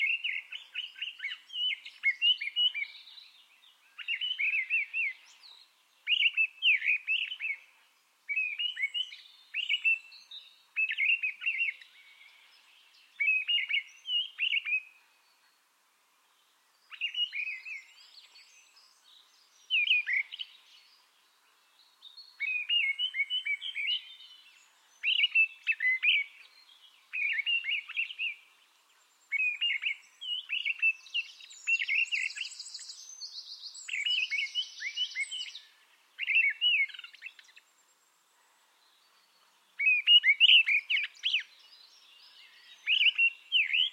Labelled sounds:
Mistle Thrush (Turdus viscivorus)
- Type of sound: song
- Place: Erbezzo, Province of Verona, Veneto, Italy
- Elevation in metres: 1500
- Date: 2013-05-18 08:00